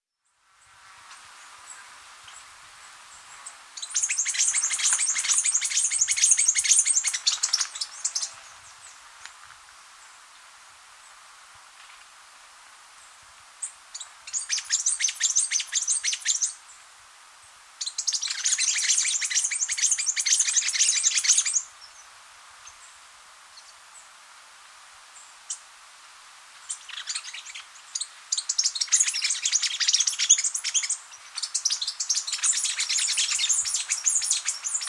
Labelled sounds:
Scarlet-bellied Mountain Tanager (Anisognathus igniventris)
- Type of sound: song
- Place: Manu road high, Peru
- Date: 2009-07-19 09:00
- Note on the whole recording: ID certainty 100%. (Archiv. tape 541 side A track 85 seq. A)